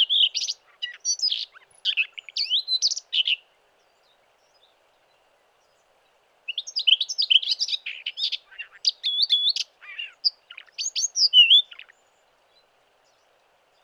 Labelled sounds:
Siberian Rubythroat (Calliope calliope)
- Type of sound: song